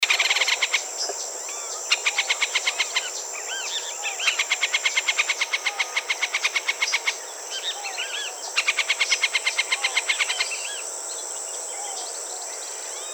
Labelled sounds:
Hoffmann's Woodpecker (Melanerpes hoffmannii)
- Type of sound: song
- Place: Choluteca, Choluteca, Departamento de Choluteca, Honduras
- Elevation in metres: 60
- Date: 2021-01-16 07:00